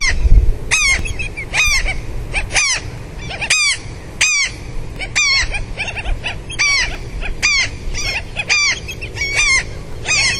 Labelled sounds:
Large-billed Tern (Phaetusa simplex)
- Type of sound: song
- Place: Valizas- Rocha, Uruguay
- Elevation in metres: 0
- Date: 2013-04-05 15:30